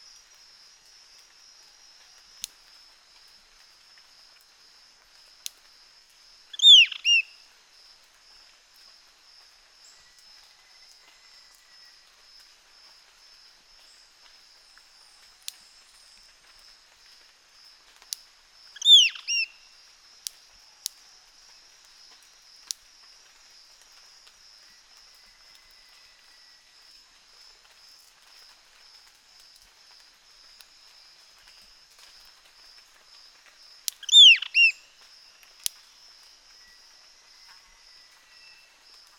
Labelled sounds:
Ringed Antpipit (Corythopis torquatus)